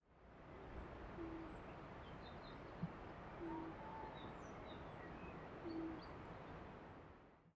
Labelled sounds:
Laurel Pigeon (Columba junoniae)
- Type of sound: song
- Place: Anaga (near Santa Cruz de Tenerife), Santa Cruz de Tenerife, Canarias, Spain
- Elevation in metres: 340
- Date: 2016-04-13 18:30
- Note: ZOOM H2n ; Low Pass Filter 800Hz 6db